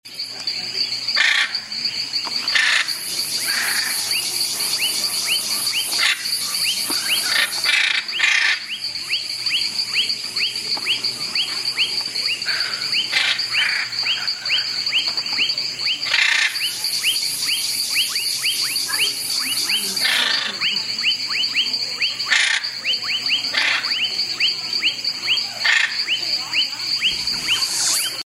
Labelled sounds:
Hyacinth Macaw (Anodorhynchus hyacinthinus)
- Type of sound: song
- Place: Poconé, Mato Grosso, Brazil
- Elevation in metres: 120
- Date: 2009-11-17 18:30